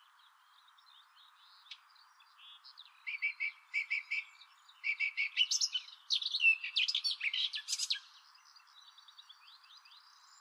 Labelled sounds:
Eurasian Blackcap (Sylvia atricapilla)